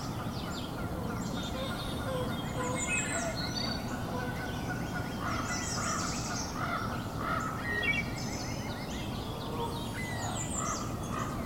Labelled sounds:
Hermit Thrush (Catharus guttatus)
- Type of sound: song
- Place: Ottawa, Ottawa Division, Ontario, Canada
- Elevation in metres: 60
- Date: 2016-05-21 07:00
- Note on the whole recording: Recording made from a bicycle path facing into a forested area of the Mud Lake conservation area using a Tascam DR-05